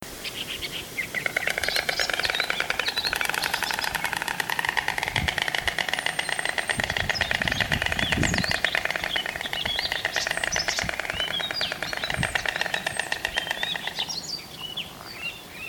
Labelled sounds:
White Stork (Ciconia ciconia)
- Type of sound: instrumental
- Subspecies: ciconia
- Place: Kuligow, Mazowieckie region, Poland
- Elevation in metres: 60
- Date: 2009-07-17
- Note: bill clapping of a pair greeting each other on the nest